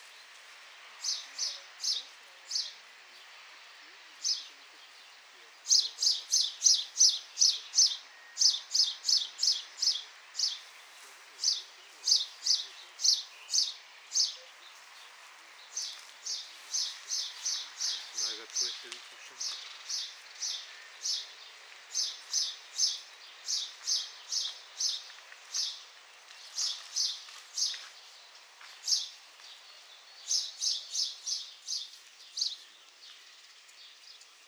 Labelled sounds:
Eurasian Tree Sparrow (Passer montanus)
- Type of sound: call
- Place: Arrondissement de Prades (near Millas), Pyrénées-Orientales, Occitanie, France
- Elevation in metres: 100
- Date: 2022-05-12 11:05